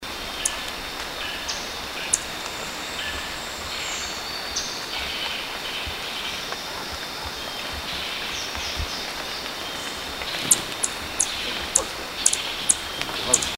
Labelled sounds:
Purple-crowned Fairy (Heliothryx barroti)
- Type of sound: call
- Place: Las Heliconias Lodge, Volcan Tenorio, Alajuela, Costa Rica
- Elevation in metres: 550
- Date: 2014-01-12 07:00
- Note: Recorded from the canopy platform between two walkways feeding in flowers hanging from vines growing from the tree in front of us about 30m off the ground